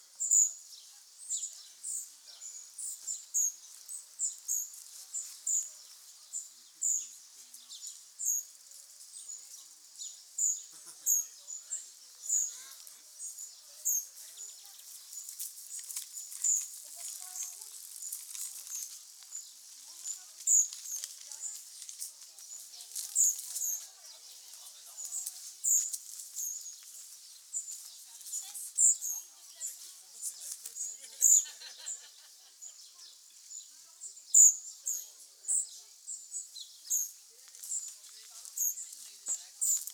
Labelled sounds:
Mediterranean Flycatcher (Muscicapa tyrrhenica)
- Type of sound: call
- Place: Arrondissement d'Ajaccio (near Serra-di-Ferro), Corse-du-Sud, Corsica, France
- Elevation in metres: 0
- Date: 2022-07-01 10:00